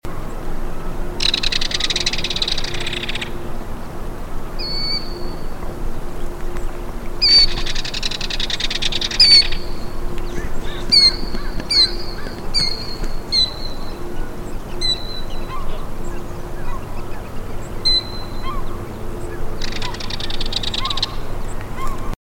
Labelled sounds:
Belted Kingfisher (Megaceryle alcyon)
- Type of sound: call
- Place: Rocky Point Bird Observatory, Metchosin, Vancouver Island, BC, Canada
- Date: 2012-09-01 06:52